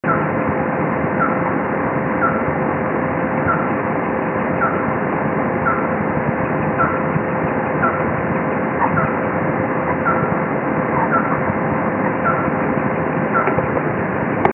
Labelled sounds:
Cryptic Forest Falcon (Micrastur mintoni)
- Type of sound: call
- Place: Bom Jesus do Tocantins, Para state, Brazil
- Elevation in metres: 40